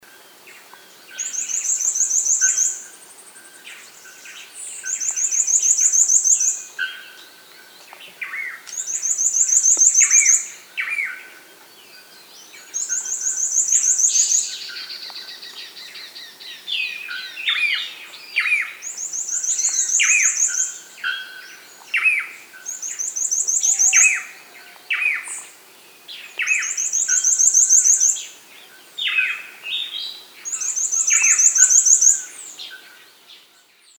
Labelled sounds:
Fawn-breasted Tanager (Pipraeidea melanonota)
- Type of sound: song
- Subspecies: melanonota
- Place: Reserva Volta Velha, Itapoá, SC, Brazil
- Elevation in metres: 10
- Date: 2002-08-30 07:18
- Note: Coastal forest on white sand. In the canopy